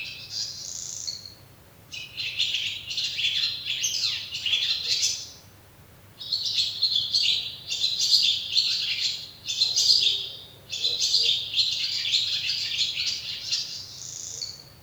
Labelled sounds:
Barn Swallow (Hirundo rustica)
- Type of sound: song